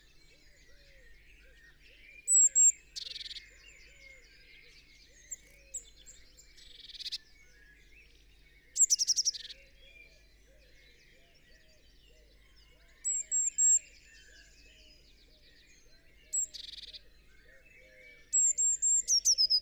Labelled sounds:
Eurasian Blue Tit (Cyanistes caeruleus)
- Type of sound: call, song
- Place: Ryedale District (near Helperthorpe), North Yorkshire, England, United Kingdom
- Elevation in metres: 80
- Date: 2017-04-15 05:26
- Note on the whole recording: Blue tit song ... call ..? not filtered ... parabolic ... background noise ... recorded close to nest hole in out building